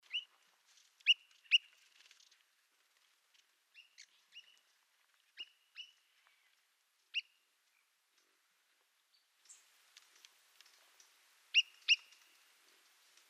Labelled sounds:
Greater Pewee (Contopus pertinax)
- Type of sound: call
- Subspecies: pertinax
- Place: Minas Nuevas, Álamos, Sonora, Mexico
- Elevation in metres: 500
- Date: 2014-12-22 10:12